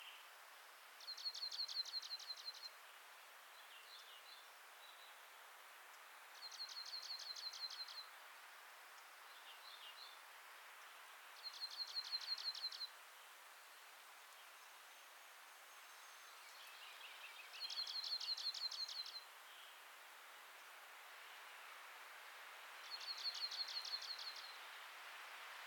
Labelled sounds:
Dark-eyed Junco (Junco hyemalis)
- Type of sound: song
- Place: North Canyon, Kaibab Plateau, Coconino County, Arizona, United States
- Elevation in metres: 2400
- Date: 2014-06-14 08:50
- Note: This individual not seen, but most of the juncos in this area appeared fairly typical of J.h. caniceps but with slightly paler throats than usual. Windy